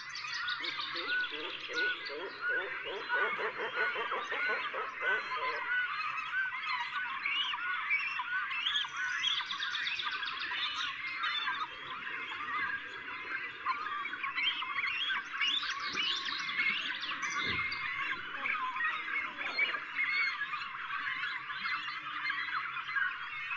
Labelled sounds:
Great Cormorant (Phalacrocorax carbo)